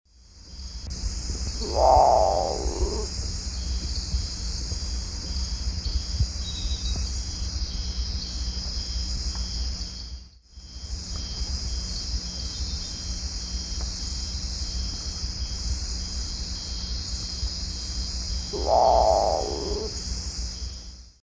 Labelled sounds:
Great Potoo (Nyctibius grandis)
- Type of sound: song
- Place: Sucumbíos: 'Sacha Lodge', n bank Río Napo, Ecuador
- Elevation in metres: 220
- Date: 1995-04-06